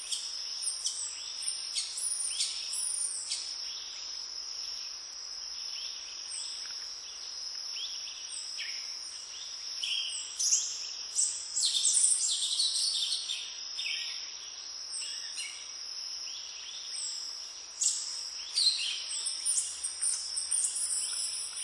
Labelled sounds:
Yellow-legged Thrush (Turdus flavipes)
- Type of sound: song